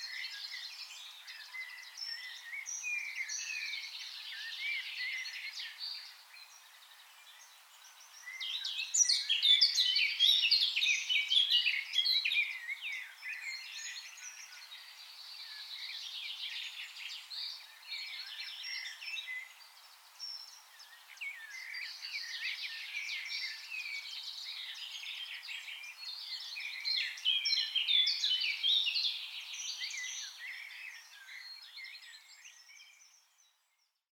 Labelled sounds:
Eurasian Blackcap (Sylvia atricapilla)
- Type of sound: song